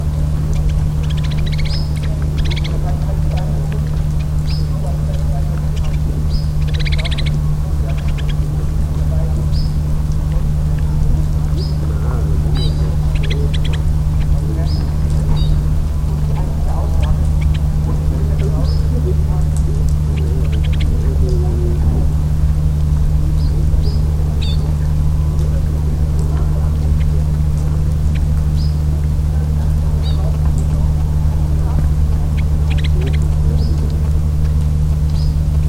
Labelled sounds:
White-winged Snowfinch (Montifringilla nivalis)
- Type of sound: alarm call, begging call, call
- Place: Karwendelgrube, Oberbayern, Bayern, Germany
- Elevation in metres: 2300
- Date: 2017-07-30 09:30